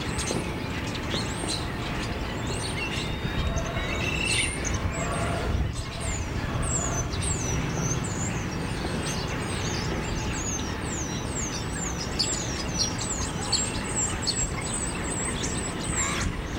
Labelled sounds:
Common Starling (Sturnus vulgaris)
- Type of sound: call